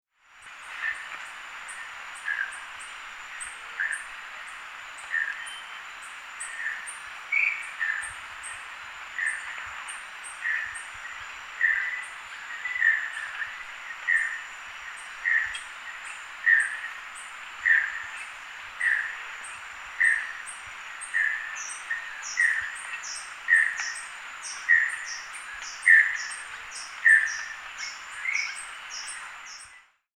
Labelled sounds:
Citron-throated Toucan (Ramphastos citreolaemus)
- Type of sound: call
- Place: RNA El Paujil, Santander, Colombia
- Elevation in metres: 310
- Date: 2011-02-02 07:00